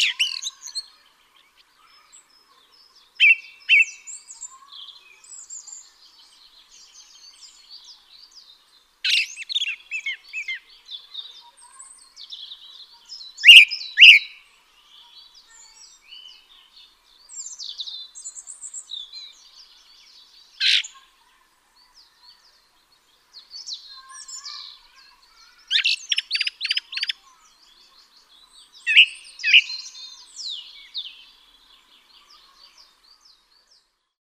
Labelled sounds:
Ring Ouzel (Turdus torquatus)
- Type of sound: song